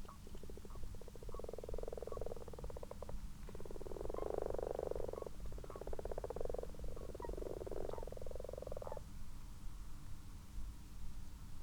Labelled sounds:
Common Frog (Rana temporaria)
- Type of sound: advertisement call